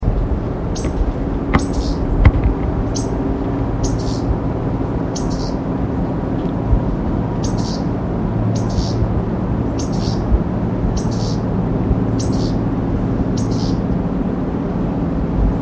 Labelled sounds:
Sparkling Violetear (Colibri coruscans)
- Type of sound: song
- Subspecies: coruscans
- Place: Estacion Cientifica San Franscisco, Ecuador
- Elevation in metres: 2200
- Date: 1999-10-10 11:00